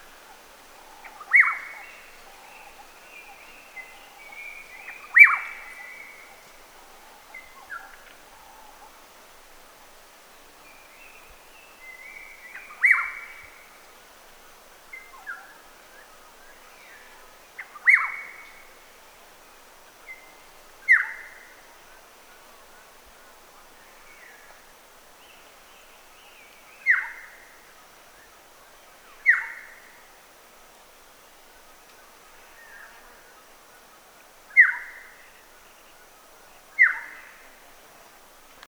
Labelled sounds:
Black-headed Oriole (Oriolus larvatus)